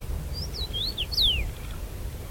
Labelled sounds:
Common Rosefinch (Carpodacus erythrinus)
- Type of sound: song
- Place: IJmuiden, Velsen, Noord-Holland, Netherlands
- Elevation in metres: 0
- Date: 2012-05-29 13:45